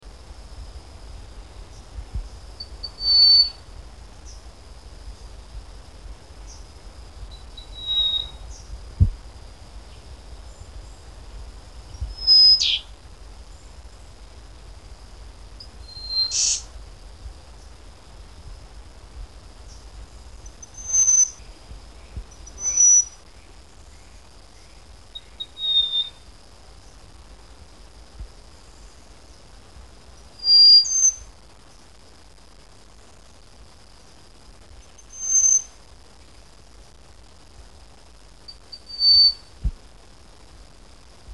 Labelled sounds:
Rufous-headed Tailorbird (Phyllergates heterolaemus)
- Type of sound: call, song
- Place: Mount Kitanglad Range Natural Park (near Malaybalay City), Bukidnon, Northern Mindanao, Philippines
- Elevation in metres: 1700
- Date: 1998-03-04 09:30